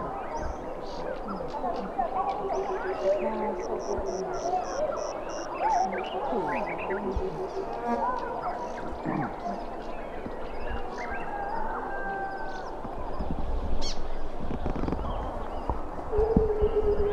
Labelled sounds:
Burchell's Coucal (Centropus burchellii)
- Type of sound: song